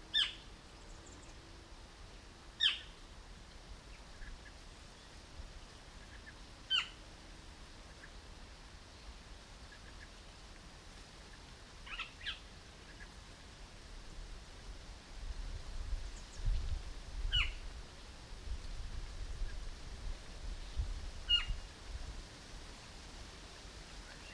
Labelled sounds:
Eurasian Golden Oriole (Oriolus oriolus)